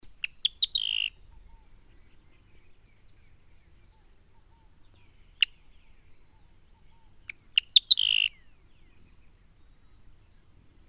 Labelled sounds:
Pearly-vented Tody-Tyrant (Hemitriccus margaritaceiventer)
- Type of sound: call, song
- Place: Palmeiras, Chapada Diamantina, Bahia., Brazil
- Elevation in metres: 750
- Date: 2001-11-21 06:14
- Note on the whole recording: caatinga - same bird as recorded in XC321912 and XC81579